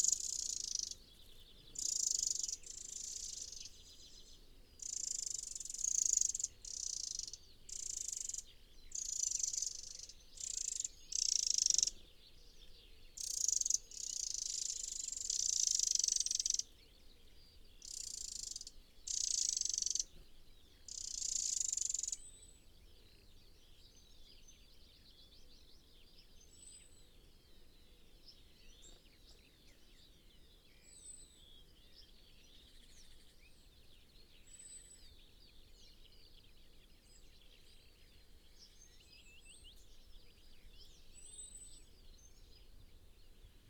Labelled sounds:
Eurasian Wren (Troglodytes troglodytes)
- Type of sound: call